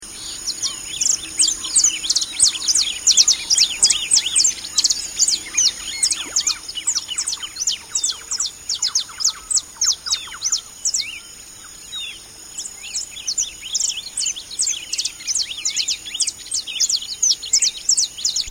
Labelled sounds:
Saffron Finch (Sicalis flaveola)
- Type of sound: song
- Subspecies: pelzelni
- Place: Near Trinidad, along the road to Santa Cruz, Beni, Bolivia
- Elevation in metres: 125
- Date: 1997-02-20 6:20